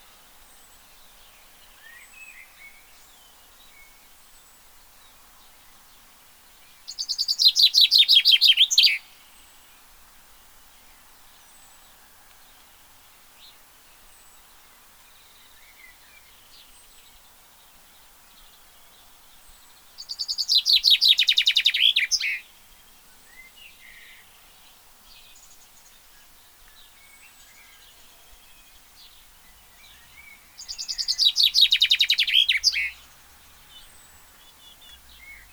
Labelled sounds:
Common Chaffinch (Fringilla coelebs)
- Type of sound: song